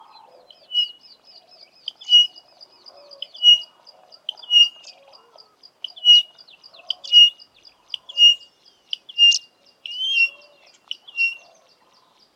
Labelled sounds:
Pririt Batis (Batis pririt)
- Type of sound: song
- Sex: male
- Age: adult
- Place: Aberdeen Plain (near Noagashoogte), Western District, Eastern Cape, South Africa
- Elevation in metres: 460
- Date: 2022-07-10 10:00
- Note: Batis seen calling while foraging in Acacia trees in a drainage line on a calm warming winter's morning in the southern Karoo